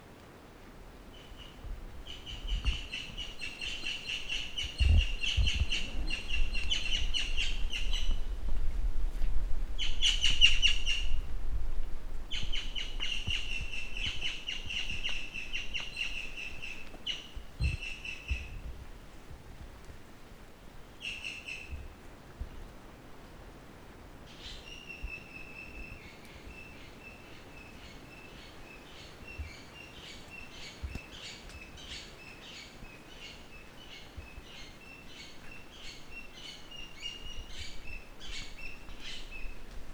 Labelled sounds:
Mariana Kingfisher (Todiramphus albicilla)
- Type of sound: call
- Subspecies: albicilla
- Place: Rota Island, United States
- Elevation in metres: 200
- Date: 2018-01-17 09:30
- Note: In native limestone forest